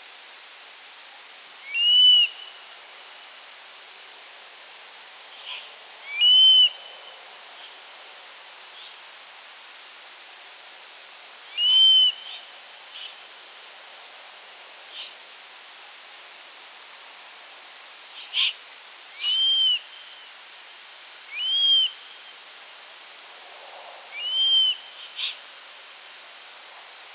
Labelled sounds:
Eurasian Stone-curlew (Burhinus oedicnemus)